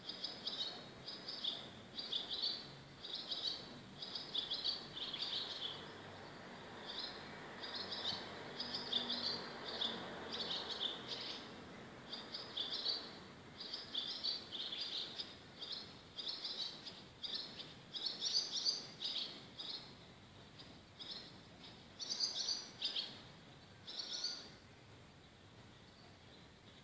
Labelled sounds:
Barn Swallow (Hirundo rustica)
- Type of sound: call